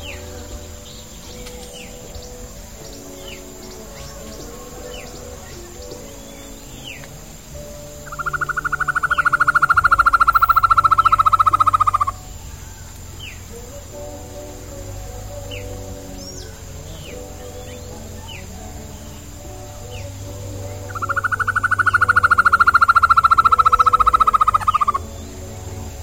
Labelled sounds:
Masked Antpitta (Hylopezus auricularis)
- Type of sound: Song